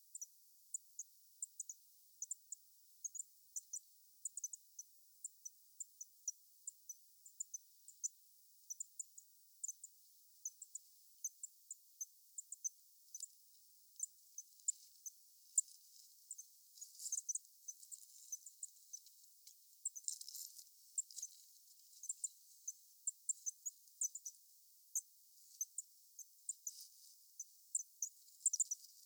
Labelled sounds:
Yellow-bridled Finch (Melanodera xanthogramma)